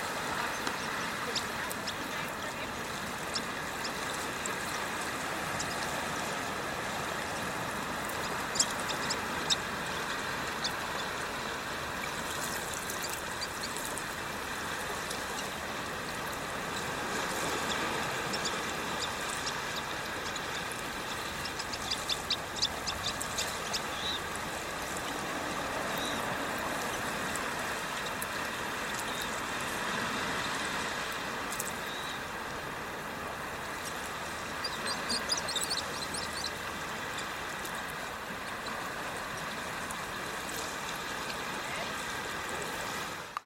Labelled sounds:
Sanderling (Calidris alba)
- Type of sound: call